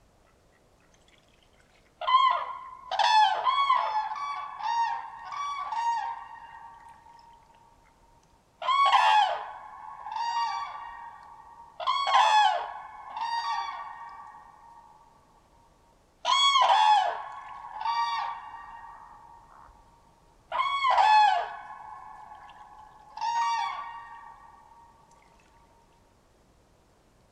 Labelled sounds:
Common Crane (Grus grus)
- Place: Kylören, Västerbottens län, Sweden
- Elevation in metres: 0
- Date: 2023-05-04 07:00